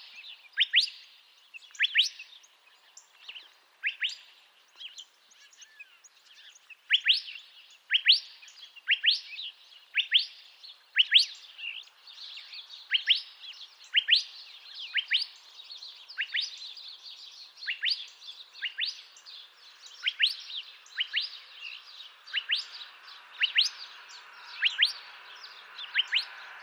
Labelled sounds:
Curve-billed Thrasher (Toxostoma curvirostre)
- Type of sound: call